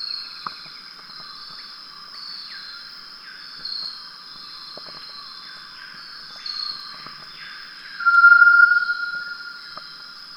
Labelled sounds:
Solitary Tinamou (Tinamus solitarius)
- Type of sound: song